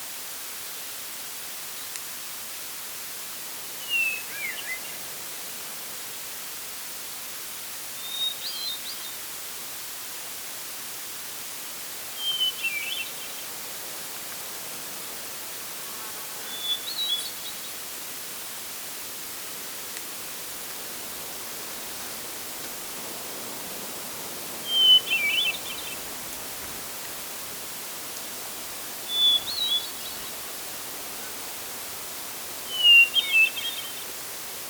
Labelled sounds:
Hermit Thrush (Catharus guttatus)
- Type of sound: song